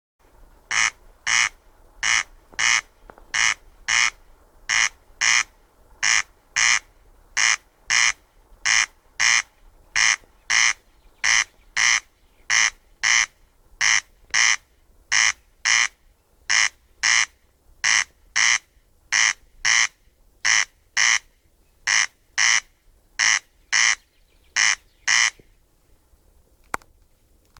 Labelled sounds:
Corn Crake (Crex crex)
- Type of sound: call, song
- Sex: male
- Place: Gmina Wyry (near Gostyn), Mikołów County, Silesian Voivodeship, Poland
- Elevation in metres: 240
- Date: 2014-07-01 19:51